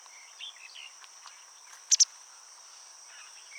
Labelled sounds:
White Wagtail (Motacilla alba)
- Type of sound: flight call
- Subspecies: ocularis
- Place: Mai Po Nature Reserve, New Territories, Hong Kong, China
- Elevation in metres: 10
- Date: 2021-10-21 07:00
- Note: Flushed in wetland nature reserve. Normalised, 24dB HP at 1000Hz